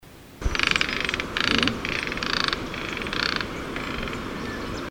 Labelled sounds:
Black-billed Mountain Toucan (Andigena nigrirostris)
- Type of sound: call
- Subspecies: spilorhynchus
- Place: Napo: pass of Cord. de los Guacamayos, Ecuador
- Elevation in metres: 2300
- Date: 1991-12-19 7:00